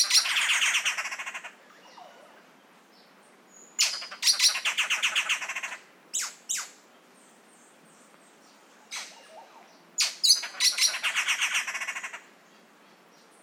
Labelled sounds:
Black-headed Saltator (Saltator atriceps)